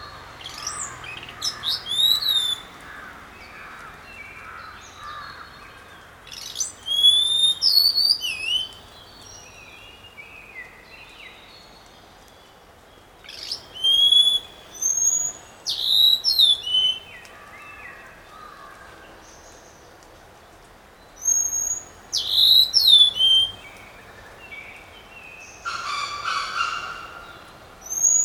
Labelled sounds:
Nilgiri Blue Robin (Sholicola major)
- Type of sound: song